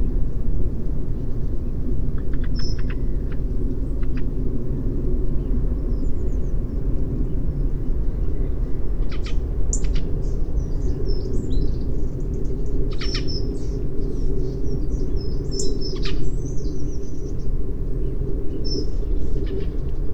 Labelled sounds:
Fieldfare (Turdus pilaris)
- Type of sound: call
- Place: Tacumshin Lake (East End), County Wexford, Ireland
- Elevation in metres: 0
- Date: 2022-12-01 08:00
- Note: End of nocmig session, dawn